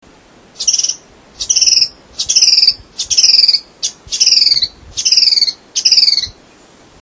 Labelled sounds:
Brown-rumped Tapaculo (Scytalopus latebricola)
- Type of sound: call
- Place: RNA El Dorado, Sierra de Santa Marta, Magdalena, Colombia
- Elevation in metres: 2400
- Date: 2006-09-04 7:16